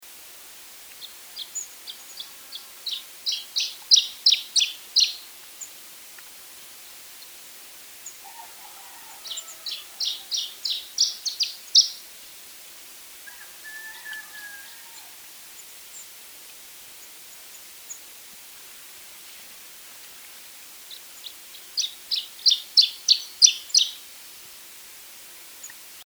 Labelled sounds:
Canary Islands Chiffchaff (Phylloscopus canariensis)
- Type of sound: song
- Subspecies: canariensis
- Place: Tejeda, Gran Canaria, Spain
- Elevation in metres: 1000
- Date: 2016-08-08